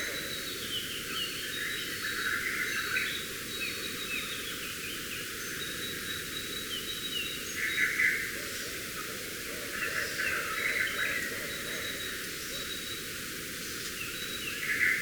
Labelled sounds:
Little Greenbul (Eurillas virens)
- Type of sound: song